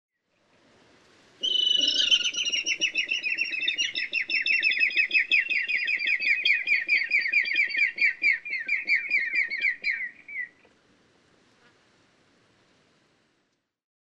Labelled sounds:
African Rail (Rallus caerulescens)
- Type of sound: song
- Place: Rundu area, Namibia
- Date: 2016-11-16 17:30